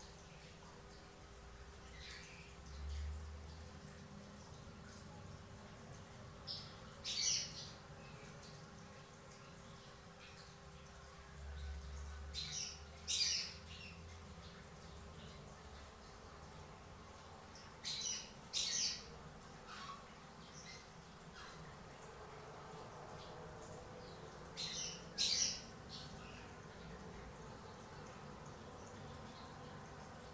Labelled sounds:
Eurasian Crag Martin (Ptyonoprogne rupestris)